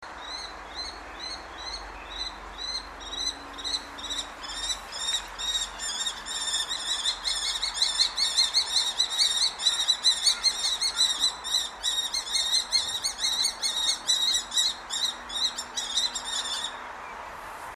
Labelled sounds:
Common Kestrel (Falco tinnunculus)
- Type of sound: call
- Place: Königstuhl Heidelberg, Germany
- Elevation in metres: 550
- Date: 2018-05-10 17:17